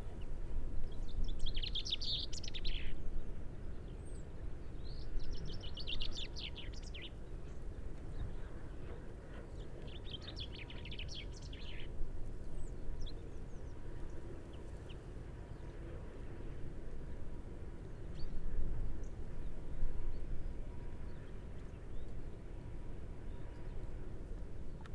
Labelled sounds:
Common Chaffinch (Fringilla coelebs)